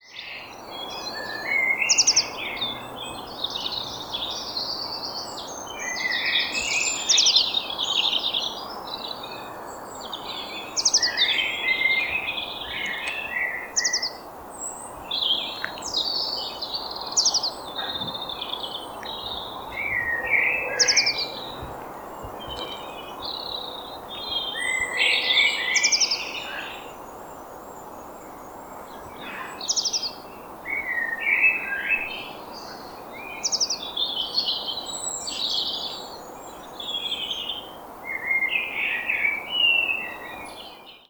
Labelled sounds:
Eurasian Blue Tit (Cyanistes caeruleus)
- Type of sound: call
- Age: adult
- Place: Great Britain (near Marshfield), Newport, Wales, United Kingdom
- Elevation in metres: 10
- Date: 2021-03-20 18:06
- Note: Bird calling from trees overlooking farmyard